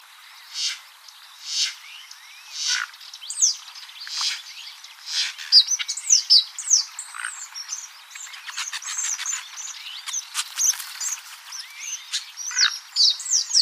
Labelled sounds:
Black-headed Weaver (Ploceus melanocephalus)
- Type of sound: call, song
- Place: Almansil (near Almancil), Loulé, Faro, Portugal
- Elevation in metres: 0
- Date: 2016-04-20 11:00